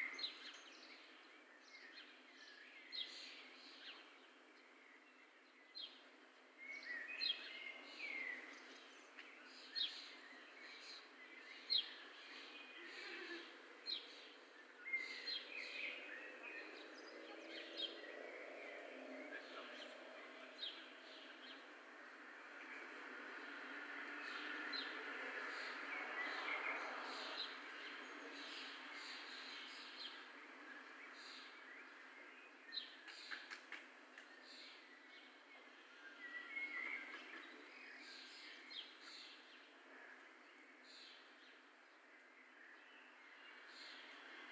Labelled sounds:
Common Blackbird (Turdus merula)